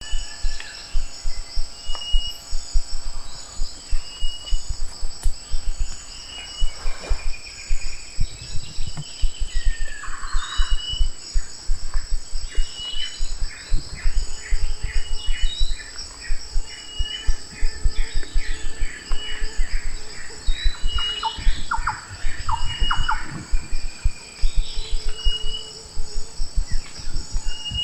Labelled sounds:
Tawny-crowned Greenlet (Tunchiornis ochraceiceps)
- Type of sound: song
- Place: Novo Repartimento, Pará, Brazil
- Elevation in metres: 130
- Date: 2018-01-21 08:00